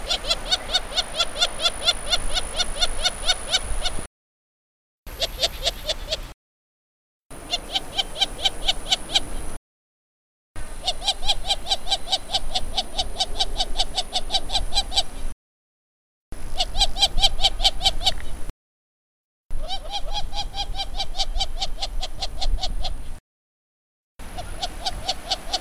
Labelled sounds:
Wattled Jacana (Jacana jacana)
- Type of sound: call
- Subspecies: hypomelaena
- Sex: female
- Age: adult
- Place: Chepo, Panamá, Panama
- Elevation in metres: 20
- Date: 2015-07-16 10:30
- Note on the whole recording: This jacana was female, visually determined by obvious sexual size dimorphism. Bouts from this individual have been condensed into a single file with 1 second of silence between bouts